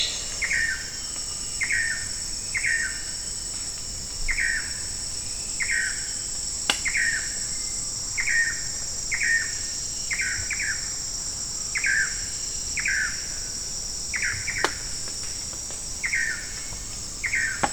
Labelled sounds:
Blue-backed Manakin (Chiroxiphia pareola)
- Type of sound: call
- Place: Tupana lodge, Amazonas, Brazil
- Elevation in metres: 50
- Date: 2009-04-13